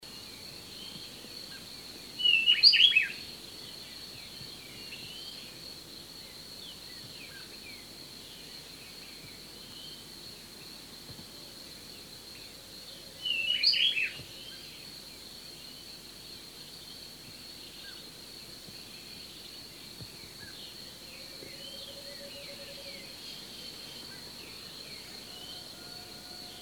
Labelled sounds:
Speckle-breasted Wren (Pheugopedius sclateri)
- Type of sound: song
- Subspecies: sclateri
- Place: Zamora-Chinchipe: E Chito Juntas, Ecuador
- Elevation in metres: 1190
- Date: 2004-02-14 06:45
- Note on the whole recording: Patch of semi-humid forest